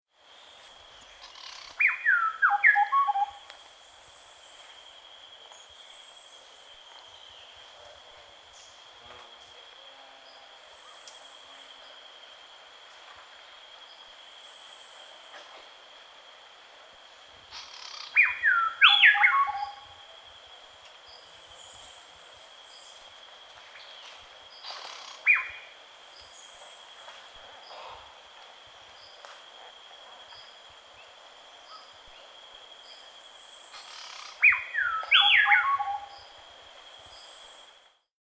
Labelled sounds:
Black-bellied Wren (Pheugopedius fasciatoventris)
- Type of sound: song
- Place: Bellavista reserve, Victoria, Caldas, Colombia
- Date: 2009-12-27 13:00